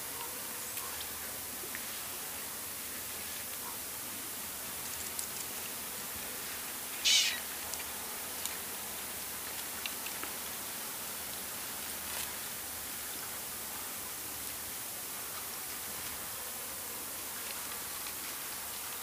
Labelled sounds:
Black-capped Gnatcatcher (Polioptila nigriceps)
- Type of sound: call